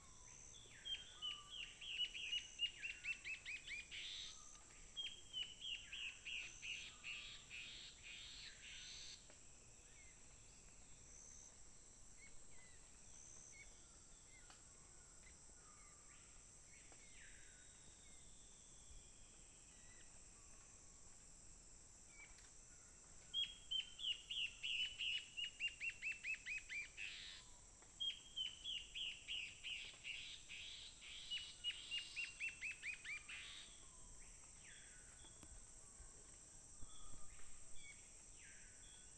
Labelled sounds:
Peruvian Warbling Antbird (Hypocnemis peruviana)
- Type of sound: song